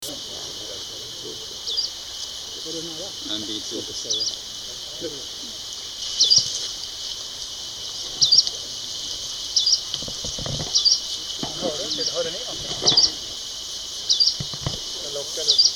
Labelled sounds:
Hume's Leaf Warbler (Phylloscopus humei)
- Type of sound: call
- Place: Brandholmen, Nyköping, Sweden
- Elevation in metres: 0
- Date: 2020-12-05 10:35